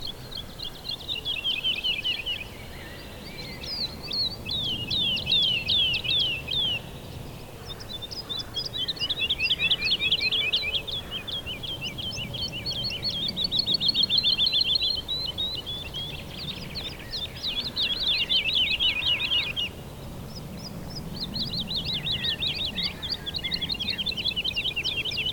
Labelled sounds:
Woodlark (Lullula arborea)
- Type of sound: song
- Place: Kalmthout, Antwerpen, Vlaanderen, Belgium
- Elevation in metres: 30
- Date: 2018-03-31 00:00